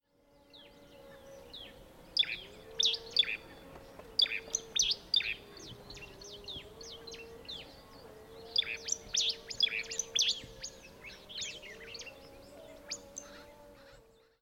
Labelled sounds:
Singing Cisticola (Cisticola cantans)
- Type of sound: song
- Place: Mountain View Hotel, Lalibela, North Wello, Amhara, Ethiopia
- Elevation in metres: 2400
- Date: 2019-04-07 07:00
- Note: Burst of song from bird not seen on slope below track